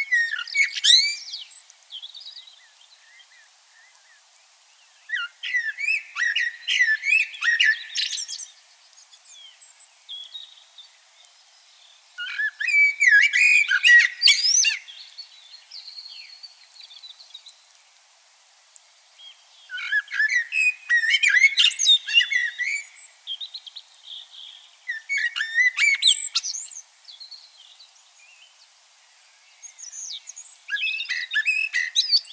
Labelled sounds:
Common Blackbird (Turdus merula)